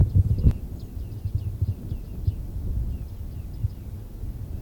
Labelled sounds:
Bearded Reedling (Panurus biarmicus)
- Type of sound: flight call
- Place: Herdlevær, Øygarden, Hordaland, Norway
- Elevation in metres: 10
- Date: 2020-10-08 08:30